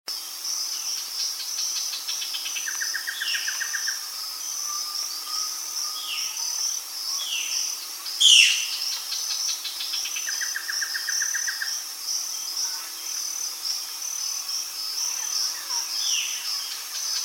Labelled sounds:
Chattering Gnatwren (Ramphocaenus sticturus)
- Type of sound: song
- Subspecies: obscurus
- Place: Noaya, Madre de Dios, Peru
- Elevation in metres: 280
- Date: 2005-11-21 06:30